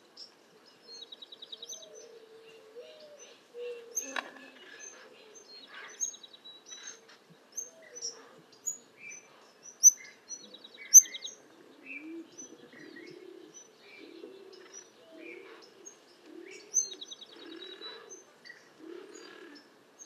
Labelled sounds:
Band-tailed Pigeon (Patagioenas fasciata)